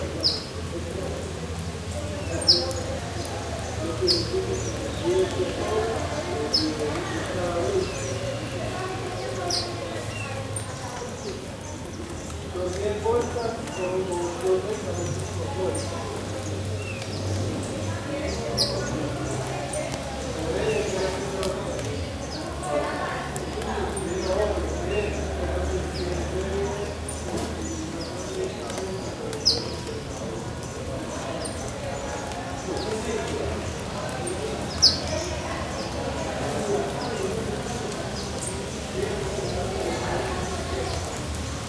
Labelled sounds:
Saffron Finch (Sicalis flaveola)
- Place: Manizales, Manizales, Caldas, Colombia
- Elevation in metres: 2100
- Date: 2023-11-04 10:19